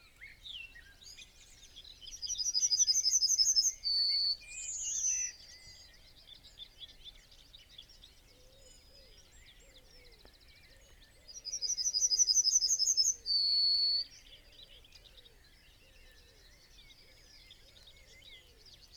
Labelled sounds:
Yellowhammer (Emberiza citrinella)
- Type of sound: song